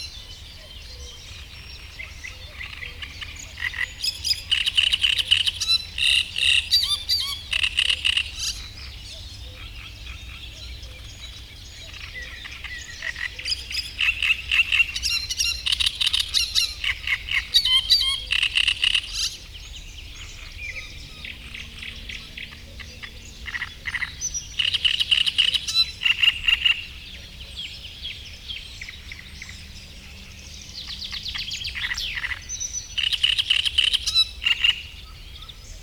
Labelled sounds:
Great Reed Warbler (Acrocephalus arundinaceus)
- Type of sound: song